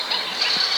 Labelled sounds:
Little Crake (Zapornia parva)
- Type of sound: alarm call, call
- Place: Rogliano, Haute-Corse, Corse, France
- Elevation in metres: 0
- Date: 2019-04-12 07:00